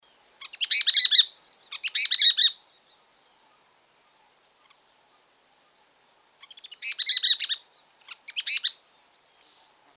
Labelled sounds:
African Paradise Flycatcher (Terpsiphone viridis)
- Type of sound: call
- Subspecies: plumbeiceps
- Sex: female, male
- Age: adult
- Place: Kruger Park (near Kruger National Park), Mopani, Limpopo, South Africa
- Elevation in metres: 280
- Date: 1968-02-05 09:00